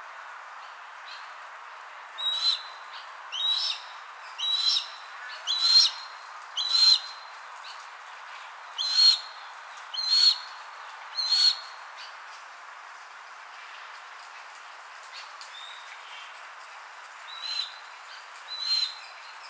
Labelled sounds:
Harris's Hawk (Parabuteo unicinctus)
- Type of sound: call